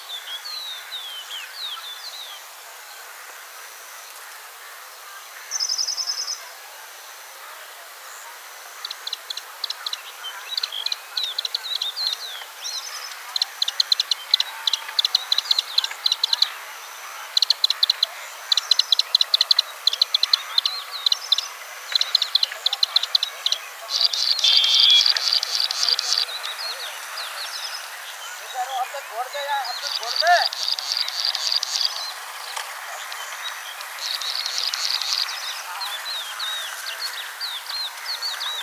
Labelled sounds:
Plain Prinia (Prinia inornata)
- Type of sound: call, song
- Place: B.R Ambedkar park (near Jarhara), Bharatpur Division, Rajasthan, India
- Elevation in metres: 180
- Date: 2023-02-21 17:50
- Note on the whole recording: Two in mustard fields south of Kumher